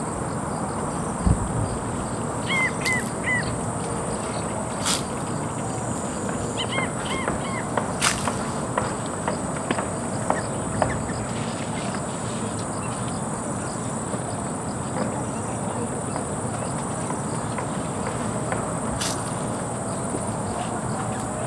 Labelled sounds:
African Jacana (Actophilornis africanus)